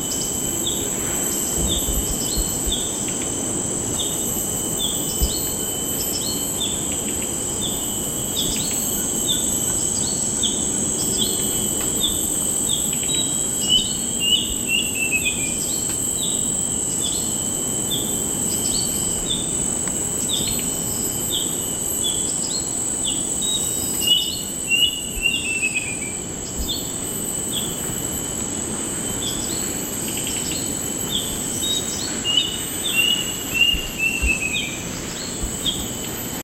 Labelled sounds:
Plaintive Cuckoo (Cacomantis merulinus)
- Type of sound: song